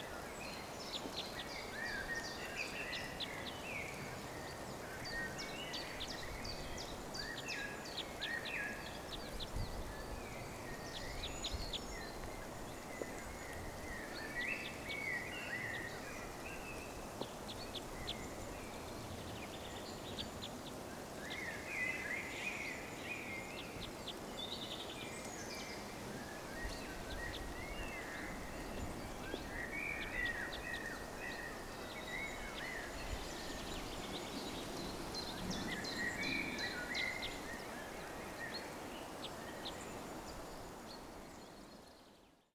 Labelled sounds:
Red Crossbill (Loxia curvirostra)
- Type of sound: call